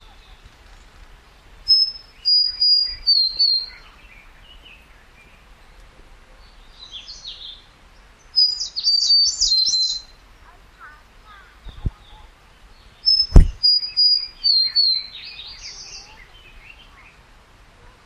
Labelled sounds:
Large-billed Leaf Warbler (Phylloscopus magnirostris)
- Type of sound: song
- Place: Wawu Shan (entrance road), Sichuan, China
- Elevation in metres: 1800
- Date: 2011-06-05